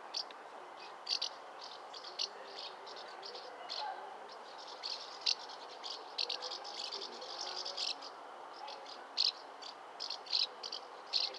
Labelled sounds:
Common House Martin (Delichon urbicum)
- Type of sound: flight call